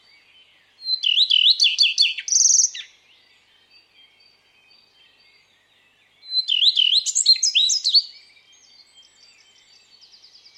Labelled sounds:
Common Redstart (Phoenicurus phoenicurus)
- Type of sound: imitation, song
- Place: Läskär, Torö, Sweden
- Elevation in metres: 0
- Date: 2016-05-17 09:00
- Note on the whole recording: Mimicking Barn Swallow (Hirundo rustica) 01:10.7, Black woodpecker (Dryocopus martius) 00:26.2, 03:46.8, Coal Tit (Parus ater) 00:06.1, 04:20.4, Linnet (Carduelis cannabina) 03:34.8, Common Sandpiper (Actitis hypoleucus) 02:06.5, Swift (Apus apus) 03:16.8, Curlew (Numenius arquata *) 00:18.2, 01:22.2, 02:12.8, Greenfinch (Carduelis chloris) 03:46.8, Great Spotted Woodpecker (Dendrocopus major) 01:36.1, Great Tit (Parus major) 01:52.3, Green sandpiper (Tringa ochropus) 04:00.3, Hawfinch (Coccothraustes coccothraustes ) 01:22.2, 02:12.8, Lesser Whitethroat (Sylvia curruca) 00:33.1, Long-tailed Tit (Aegithalos caudatus) 01:52.3, Tree Pipit (Anthus trivialis) 00:33.1, Wren (Troglodytes troglodytes*) 00:11.3, 03:04.1